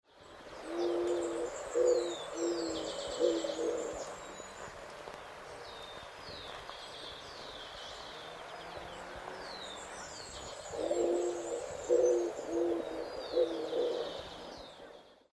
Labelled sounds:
Eared Dove (Zenaida auriculata)
- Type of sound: song
- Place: Bogota, Quebrada la Vieja, Colombia
- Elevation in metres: 2600
- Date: 2002-12-12 06:00